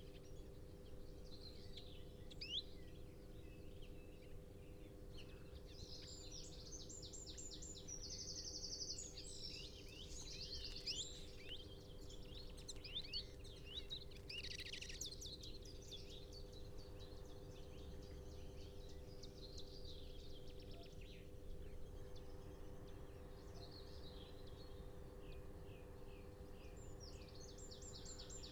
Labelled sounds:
Common Chiffchaff (Phylloscopus collybita)
- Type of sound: call, song
- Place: Ryedale District (near West Lutton), North Yorkshire, England, United Kingdom
- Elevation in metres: 110
- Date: 2023-05-29 07:51